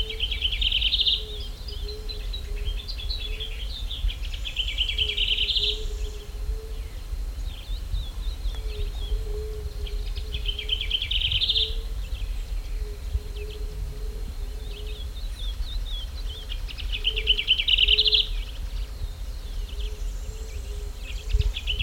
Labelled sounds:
Two-banded Warbler (Myiothlypis bivittata)
- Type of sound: duet